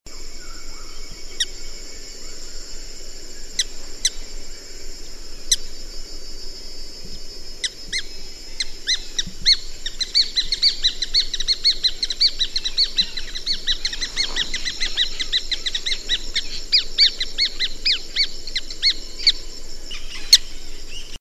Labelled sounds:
Grey-rumped Treeswift (Hemiprocne longipennis)
- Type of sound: call
- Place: Karimata island, off West Kalimantan, Borneo, Indonesia
- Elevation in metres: 15
- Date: 2000-05-07